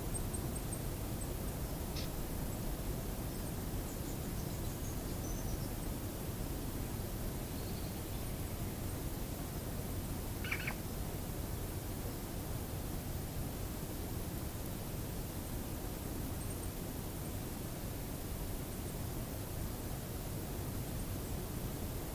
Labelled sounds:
Eurasian Reed Warbler (Acrocephalus scirpaceus)
- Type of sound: call